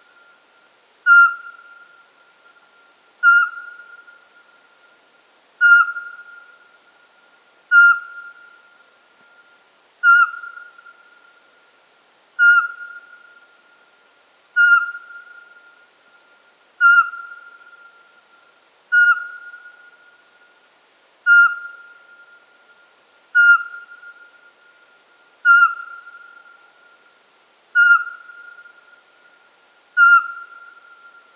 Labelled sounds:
Eurasian Pygmy Owl (Glaucidium passerinum)
- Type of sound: song